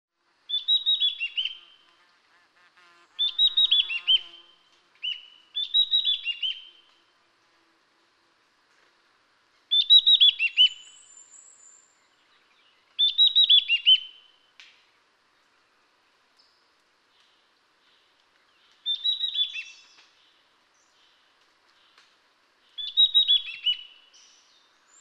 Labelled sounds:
Mountain Wren-Babbler (Gypsophila crassa)
- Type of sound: song
- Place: Mount Kinabalu lower slopes, Bukit Ular trail, Sabah, Borneo, Malaysia
- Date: 2017-02-05 11:00